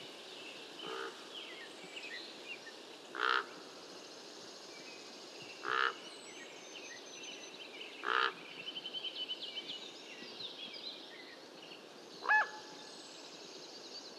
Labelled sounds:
Northern Raven (Corvus corax)
- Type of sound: call